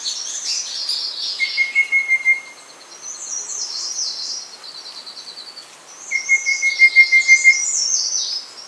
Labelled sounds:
Rufous-capped Babbler (Cyanoderma ruficeps)
- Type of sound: song
- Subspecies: paganum
- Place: Lang Bian mountain reserve, Lâm Đồng, Vietnam
- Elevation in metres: 1800
- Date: 2018-03-29 11:40
- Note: One or two in dense vegetation below open pine forest